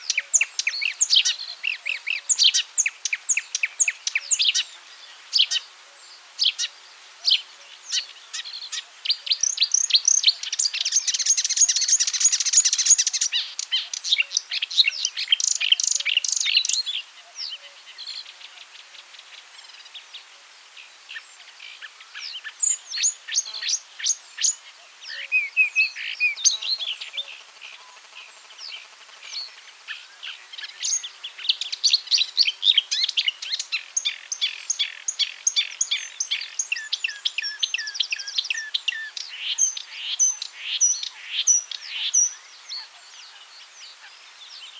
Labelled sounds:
Marsh Warbler (Acrocephalus palustris)
- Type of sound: song